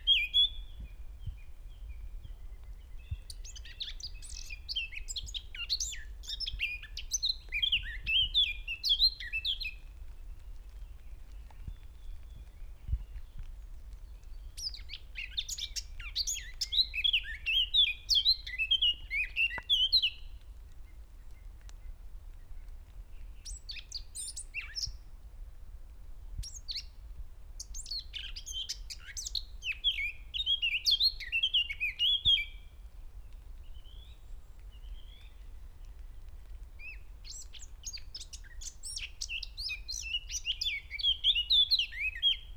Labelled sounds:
Eurasian Blackcap (Sylvia atricapilla)
- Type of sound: song